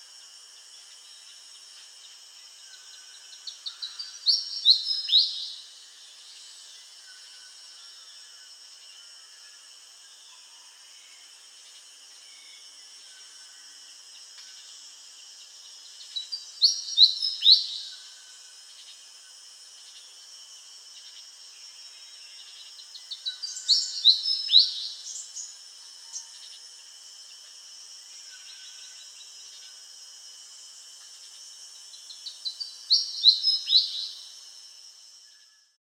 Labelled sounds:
Malaysian Pied Fantail (Rhipidura javanica)
- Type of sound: song